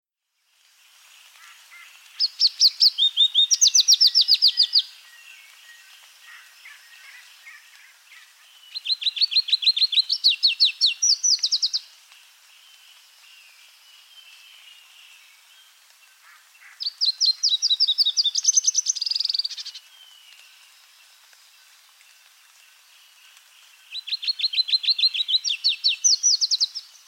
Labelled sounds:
Plain-backed Sunbird (Anthreptes reichenowi)
- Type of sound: song
- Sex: male
- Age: adult
- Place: Save Pan area (near Mabinze), Govuro, Inhambane, Mozambique
- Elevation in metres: 90
- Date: 2004-08-10 07:00
- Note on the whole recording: A male singing from tree canopy in closed canopy woodland, with soft rain falling. Recording modified slightly, using high pass filtering and normalization